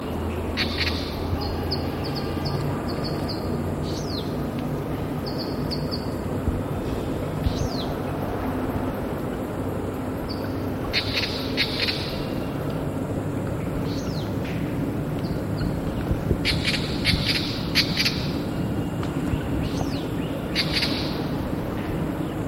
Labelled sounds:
Willie Wagtail (Rhipidura leucophrys)
- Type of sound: song
- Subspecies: melaleuca
- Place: Amamapare, Freeport, Papua, Indonesia
- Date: 2002-04-18 09:15